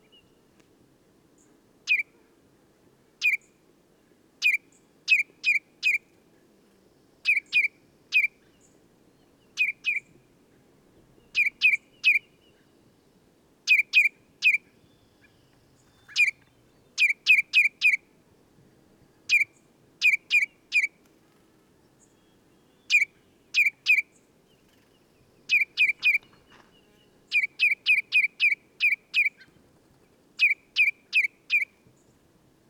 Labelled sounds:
Ruby-crowned Kinglet (Corthylio calendula)
- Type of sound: alarm call